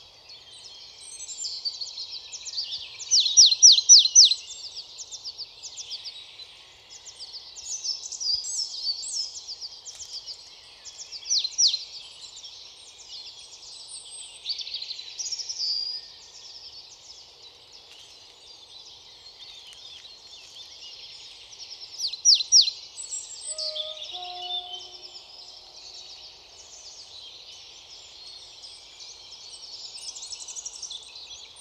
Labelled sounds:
Marsh Tit (Poecile palustris)
- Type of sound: song